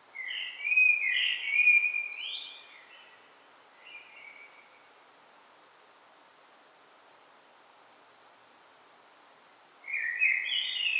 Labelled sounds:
Common Blackbird (Turdus merula)
- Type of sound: song